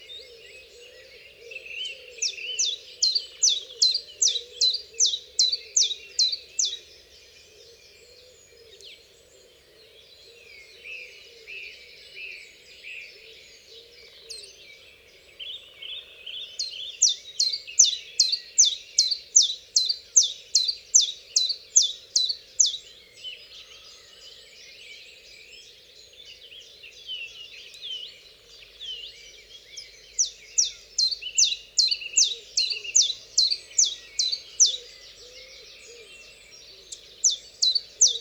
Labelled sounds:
Common Chiffchaff (Phylloscopus collybita)
- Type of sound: song
- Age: adult
- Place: Combe Down, Bath and North East Somerset, England, United Kingdom
- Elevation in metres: 90
- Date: 2019-03-29 06:07
- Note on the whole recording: EQ adjusted below 2500 Hz to remove distant road noise. Also de-amplified so that peak is at -3 dB (originally it did not reach zero and hence was not clipped). Recorded using an Olympus LS-12 and Sennheiser ME66 on a tripod